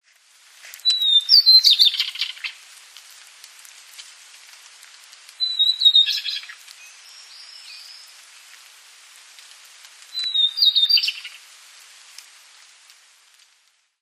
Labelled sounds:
Taiwan Shortwing (Brachypteryx goodfellowi)
- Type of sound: song
- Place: Yushan National Park, Taiwan
- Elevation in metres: 2400
- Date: 2010-06-08 14:30